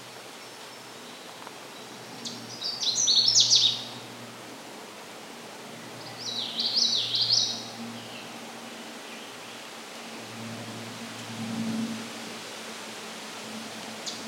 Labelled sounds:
Canada Warbler (Cardellina canadensis)
- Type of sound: song